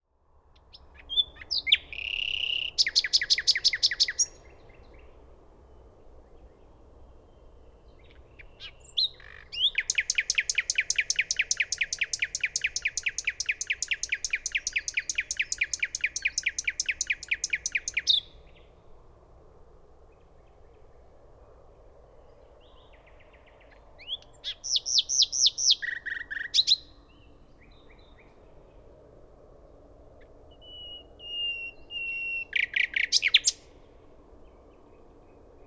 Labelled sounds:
Common Nightingale (Luscinia megarhynchos)
- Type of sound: song
- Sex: male
- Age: adult
- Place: Knepp Castle Estate Walkers’ Car Park (near Dial Post), West Sussex, England, United Kingdom
- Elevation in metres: 30
- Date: 2022-04-16 04:44
- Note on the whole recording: A Nightingale sings in the darkness from the hedgeline in the Knepp scrubland. There is an unusually long song section (0:08). Sunrise is in an hour and 20 minutes. It’s a cool (6 degrees celsius) and clear night, with another Nightingale singing in the background. Wind is ENE 5.6mph. The road nearby can be heard (A24). It is a Saturday. This recording is unaltered (no EQ, no cuts). A longer version of this recording is available on request. Recorded with Zoom H5 (XY) and parabolic